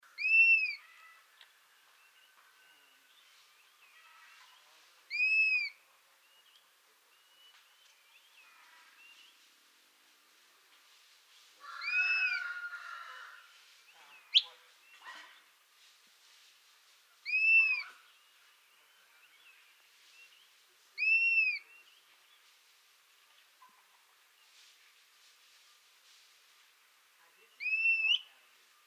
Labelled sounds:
Dusky-capped Flycatcher (Myiarchus tuberculifer)
- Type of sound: call
- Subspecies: olivascens
- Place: Rancho Santa Barbara, Sonora, Mexico
- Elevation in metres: 1200
- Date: 2016-03-22 07:46
- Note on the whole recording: mostly typical wheer calls, but also a couple of upslurred wheer calls, and several whit calls; some good parts and some messy parts (human activity, roosters)